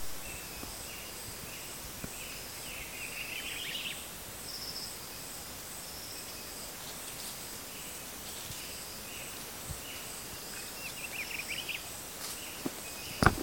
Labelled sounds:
Whistling Cisticola (Cisticola lateralis)
- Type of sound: song
- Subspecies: lateralis
- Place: Kalakpa Forest, Ghana
- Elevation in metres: 150
- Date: 2021-11-15 08:30